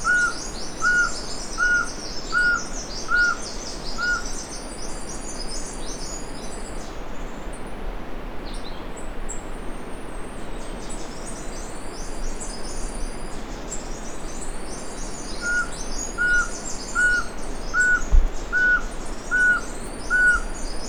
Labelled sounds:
Yungas Pygmy Owl (Glaucidium bolivianum)
- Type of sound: song